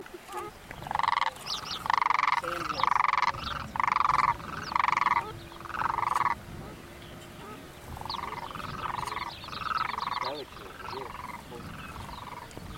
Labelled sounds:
Demoiselle Crane (Grus virgo)
- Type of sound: call
- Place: Bayankhongor, Mongolia
- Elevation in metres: 1200
- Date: 2017-05-25 09:00